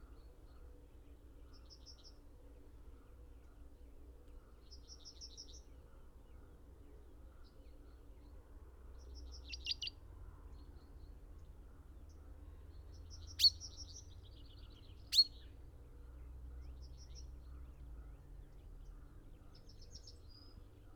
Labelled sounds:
Common Chaffinch (Fringilla coelebs)